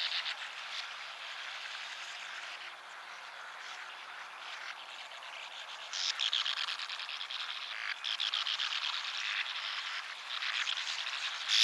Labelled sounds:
Sand Martin (Riparia riparia)